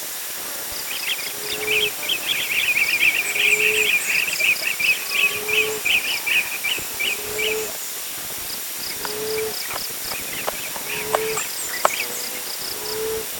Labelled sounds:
Blue-throated Bee-eater (Merops viridis)
- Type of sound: call